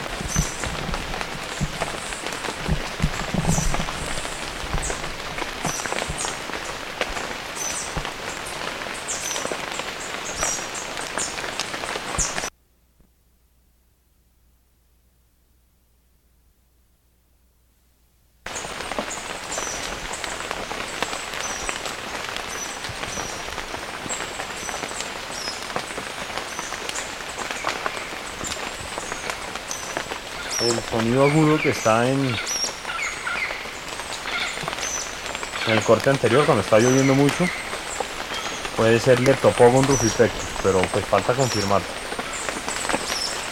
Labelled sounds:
Rufous-breasted Flycatcher (Leptopogon rufipectus)